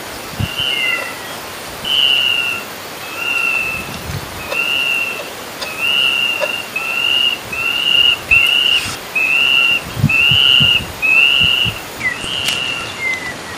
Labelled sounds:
Ocellated Crake (Micropygia schomburgkii)
- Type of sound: song
- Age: adult
- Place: Chapadão do Céu, Chapadão do Céu, Goiás, Brazil
- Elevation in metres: 850
- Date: 2019-11-15 10:43